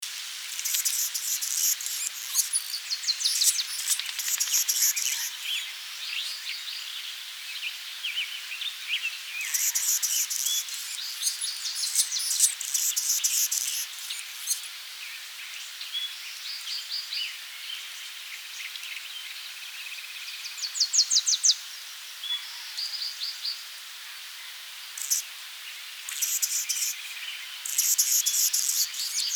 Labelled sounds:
Anna's Hummingbird (Calypte anna)
- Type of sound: song
- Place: Pinto Lake, Watsonville, Santa Cruz County, California, United States
- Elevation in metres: 30
- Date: 2015-05-18 13:00